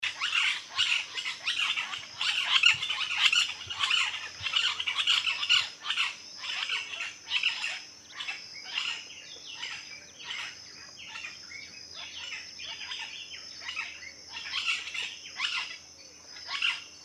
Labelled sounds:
Blond-crested Woodpecker (Celeus flavescens)
- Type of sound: alarm call
- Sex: female, male
- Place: Rio Preto, Itanhaém, São Paulo, Brazil
- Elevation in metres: 20
- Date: 2016-12-21 07:30